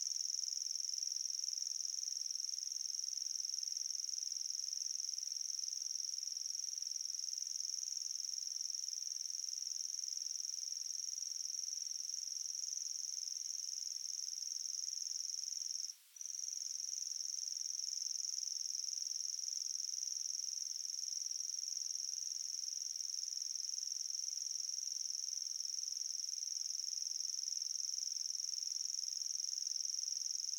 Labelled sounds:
Common Grasshopper Warbler (Locustella naevia)
- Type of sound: song